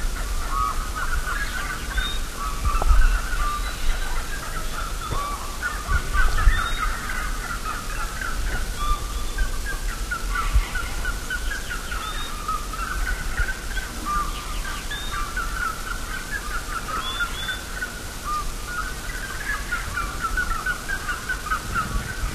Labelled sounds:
Black-legged Seriema (Chunga burmeisteri)
- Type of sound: song